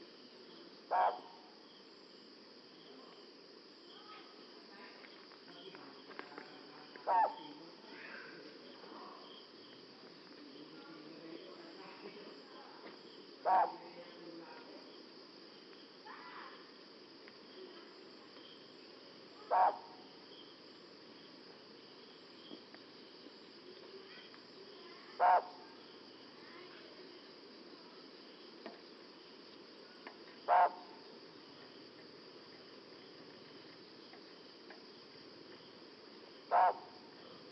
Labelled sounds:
Mantanani Scops Owl (Otus mantananensis)
- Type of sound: song
- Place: San Agustin, Romblon, MIMAROPA, Philippines
- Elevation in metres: 70
- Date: 2017-06-02 20:00